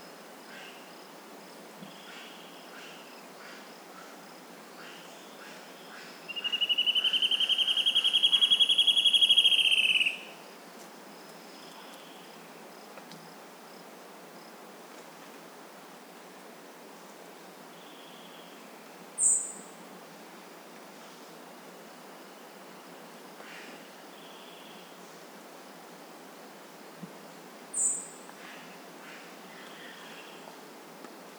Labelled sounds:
Spot-backed Antshrike (Hypoedaleus guttatus)
- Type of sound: song